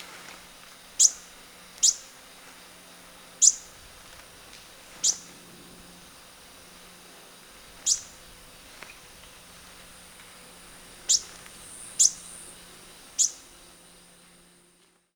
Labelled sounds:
Black-throated Sunbird (Aethopyga saturata)
- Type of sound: call